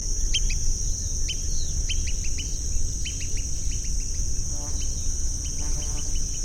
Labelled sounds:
Black-bellied Whistling Duck (Dendrocygna autumnalis)
- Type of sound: flight call
- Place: Minatitlán, Minatitlán, Veracruz, Mexico
- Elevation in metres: 0
- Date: 2015-07-02 07:30
- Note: wildtronics. A couple passing through over head